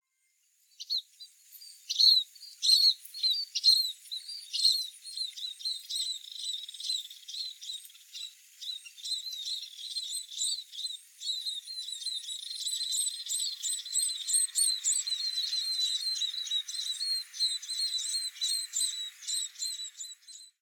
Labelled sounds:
Scaly-breasted Munia (Lonchura punctulata)
- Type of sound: begging call, song
- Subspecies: fretensis
- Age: adult, juvenile
- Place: Chui Chak Paddyfields, Perak, Malaysia
- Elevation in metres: 20
- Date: 2024-01-06 12:00